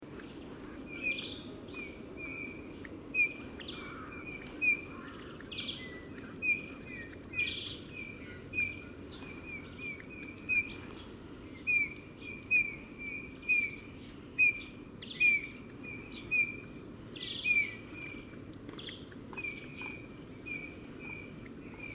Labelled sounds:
Hawfinch (Coccothraustes coccothraustes)
- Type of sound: call, song
- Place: Helgøya, Ringsaker, Hedmark, Norway
- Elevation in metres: 280
- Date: 2021-03-03 12:41